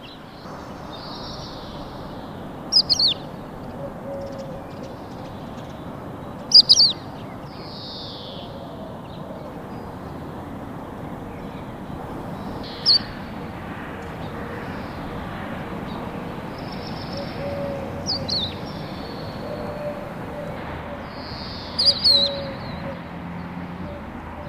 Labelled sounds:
Crested Lark (Galerida cristata)